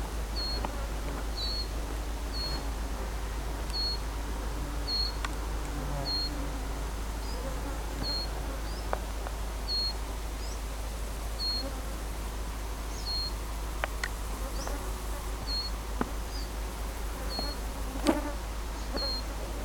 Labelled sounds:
Common Chiffchaff (Phylloscopus collybita)
- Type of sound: call